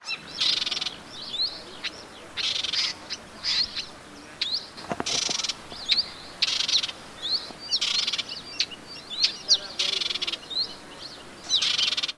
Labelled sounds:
Hume's Whitethroat (Curruca althaea)
- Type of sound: call
- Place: Shey marshes, Ladakh, India
- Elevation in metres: 3200
- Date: 2014-06-19 10:00